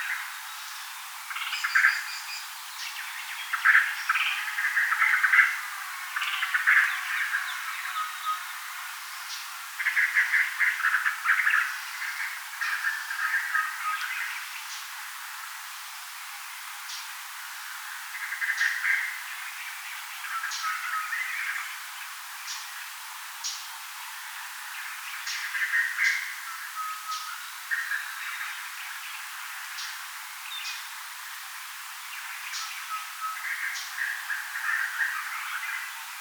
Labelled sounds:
Little Greenbul (Eurillas virens)
- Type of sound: call